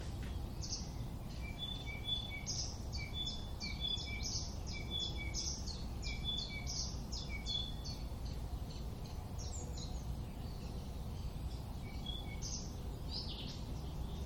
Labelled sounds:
Blyth's Reed Warbler (Acrocephalus dumetorum)
- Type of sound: song
- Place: Region Hannover (near Langenhagen), Niedersachsen, Germany
- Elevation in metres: 50
- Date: 2021-06-24 05:35